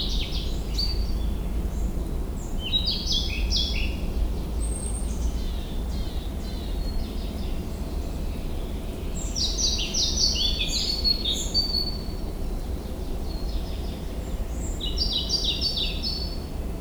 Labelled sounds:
European Pied Flycatcher (Ficedula hypoleuca)
- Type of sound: song